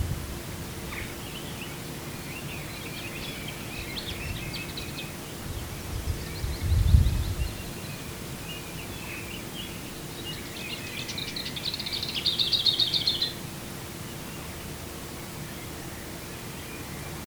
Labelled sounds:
Lesser Whitethroat (Curruca curruca)
- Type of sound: song